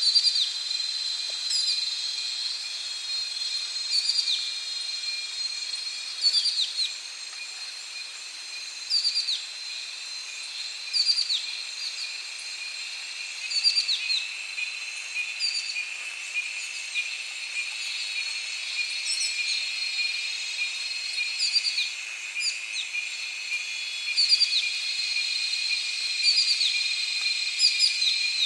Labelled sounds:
Red-billed Pied Tanager (Lamprospiza melanoleuca)